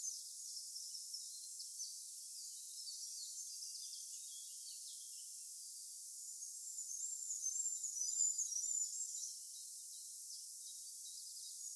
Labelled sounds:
Goldcrest (Regulus regulus)
- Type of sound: song